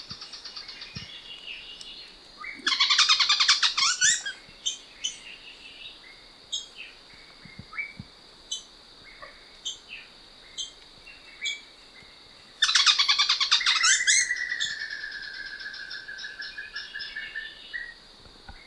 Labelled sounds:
Slaty-capped Flycatcher (Leptopogon superciliaris)
- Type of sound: call, dawn song
- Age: adult
- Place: Florida, Departamento de Santa Cruz, Bolivia
- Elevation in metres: 1800
- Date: 2021-03-11 06:20